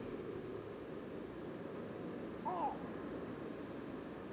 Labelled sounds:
Eurasian Bittern (Botaurus stellaris)
- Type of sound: nocturnal flight call
- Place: Osona (near Prats de Lluçanès), Barcelona, Catalunya, Spain
- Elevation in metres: 700
- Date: 2021-03-10 23:05